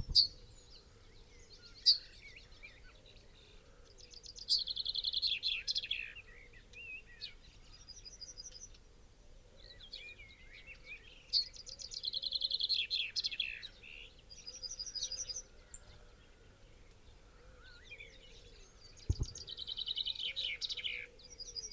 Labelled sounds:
Yellowhammer (Emberiza citrinella)